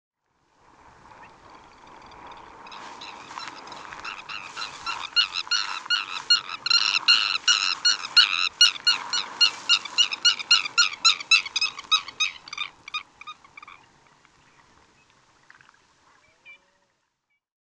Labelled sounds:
Andean Lapwing (Vanellus resplendens)
- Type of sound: call
- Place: Lake north of Abra Pampa, Jujuy, Argentina
- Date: 2013-10-17 16:00